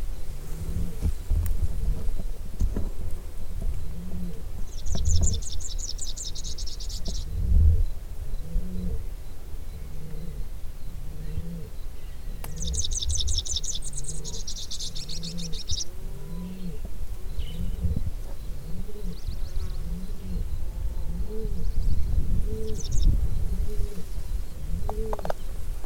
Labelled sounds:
Greater Yellow Finch (Sicalis auriventris)
- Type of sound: song